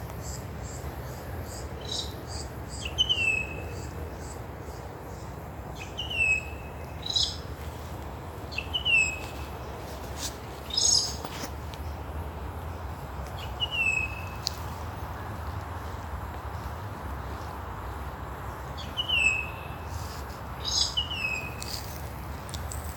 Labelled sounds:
Buff-banded Rail (Hypotaenidia philippensis)
- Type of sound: call
- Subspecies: mellori
- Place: Nudgee Beach, Brisbane City, Queensland, Australia
- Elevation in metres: 0
- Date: 2020-11-13 10:15
- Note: multi-note call possibly territorial or contact (I believe there were two birds nearby, though only one was calling); same bird as in XC602310 and XC602311; similar to call in XC442303